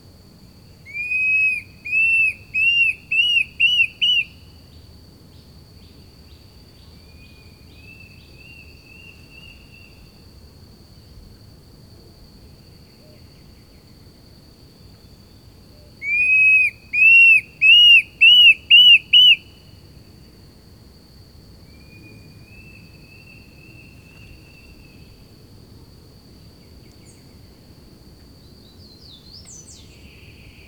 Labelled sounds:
Tufted Antshrike (Mackenziaena severa)
- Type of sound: song